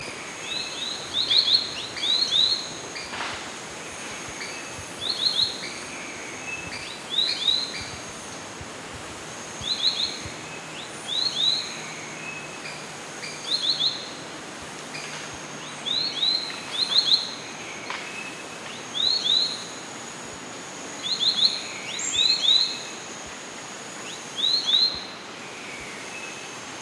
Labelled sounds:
Plumbeous Euphonia (Euphonia plumbea)
- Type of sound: call
- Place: El Pauji road, Bolivar 750 -, Venezuela
- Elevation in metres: 950
- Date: 2002-07-31 10:30